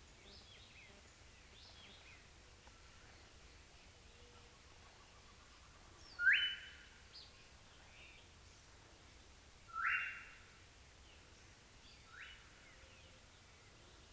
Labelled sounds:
Pale-browed Tinamou (Crypturellus transfasciatus)
- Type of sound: call